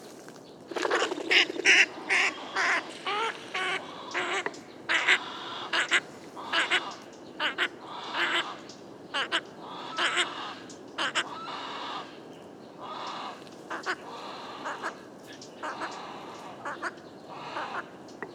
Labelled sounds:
Northern Shoveler (Spatula clypeata)
- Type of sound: flight call
- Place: Mai Po Nature Reserve, New Territories, Hong Kong, China
- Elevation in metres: 6
- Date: 2019-12-20 10:30